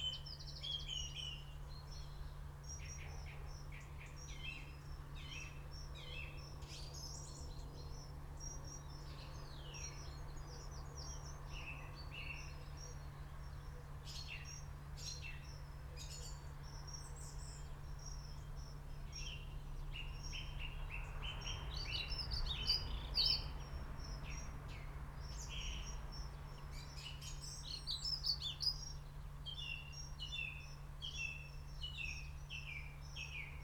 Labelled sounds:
Dunnock (Prunella modularis)